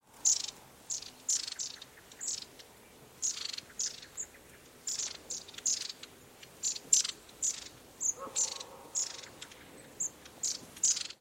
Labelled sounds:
Long-tailed Tit (Aegithalos caudatus)
- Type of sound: call
- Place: Saugų seniūnija, Šilutės rajono savivaldybė, Klaipėdos apskritis, Lithuania
- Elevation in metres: 20
- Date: 2016-10-13 18:00